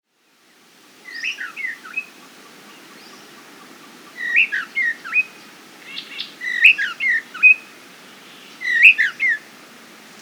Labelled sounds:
Red-capped Robin-Chat (Cossypha natalensis)
- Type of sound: song
- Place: Umlalazi NR, Mtunzini, KwaZulu-Natal, South Africa
- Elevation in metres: 20
- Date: 2016-04-10 07:30
- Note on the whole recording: A bird in understorey of coastal forest in Umlalazi, responding to playback of its own calls by short song sequences. Singing very softly, but very close to me (about 2 m away)